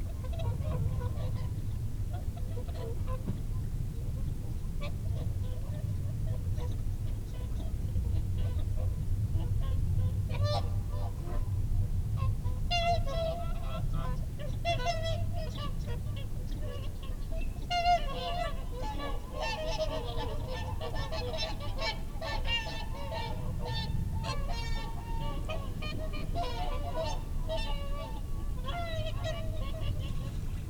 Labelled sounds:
Whooper Swan (Cygnus cygnus)